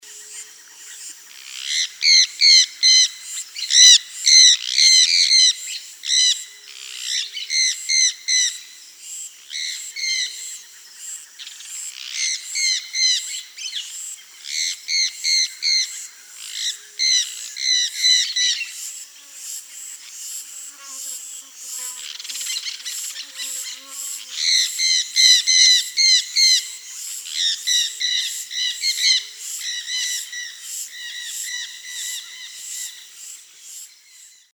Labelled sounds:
Golden-capped Parakeet (Aratinga auricapillus)
- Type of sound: Calls, perched
- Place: Cavernas do Peruaçu National Park, Brazil
- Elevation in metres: 750
- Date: 2002-02-09 08:32
- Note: Semi-deciduous forest. Two birds in a tree on a cliff face